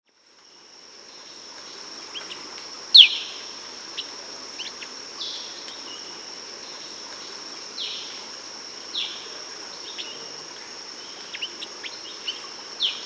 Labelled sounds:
Black-headed Bulbul (Brachypodius melanocephalos)
- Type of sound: call
- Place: Poring Hot Springs, Sabah, Borneo, Malaysia
- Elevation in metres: 460
- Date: 2014-01-09 15:52